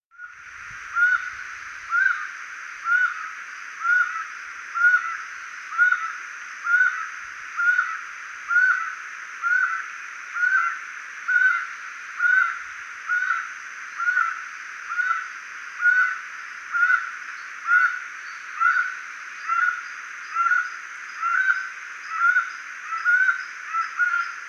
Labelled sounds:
Chestnut-tipped Toucanet (Aulacorhynchus derbianus)
- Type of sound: song
- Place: San Pedro area, Cuzco, Peru
- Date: 2009-07-30 09:00
- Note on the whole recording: ID certainty 100%. (Archiv. tape 547 side A track 9 seq. A)